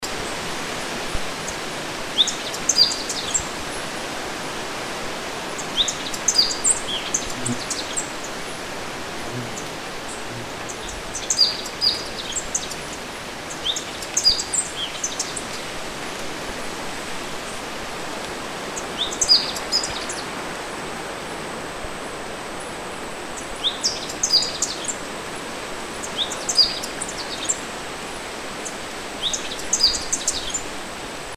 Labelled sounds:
Scarlet-thighed Dacnis (Dacnis venusta)
- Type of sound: song
- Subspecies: venusta
- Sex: male
- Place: Altos del Torreón, Altos de Cerro Azul, Panama
- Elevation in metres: 800
- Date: 2015-05-16 13:30
- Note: Male siinging uncharacteristically strongly. A lot of wind noise